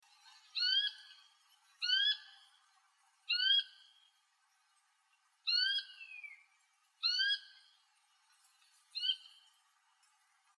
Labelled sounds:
Rufous Spinetail (Synallaxis unirufa)
- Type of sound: call
- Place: Cerro Gabinete, Colombia
- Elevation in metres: 2500
- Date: 2017-09-17 07:30
- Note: Entre ramas de arbustos, muy territorial. Se observan y escuchan a lo largo de todo el sendero hacia las antenas de comunicaciones. Aparentemente fuera del rango usual por lo que es interesante reportarlo en la cordillera oriental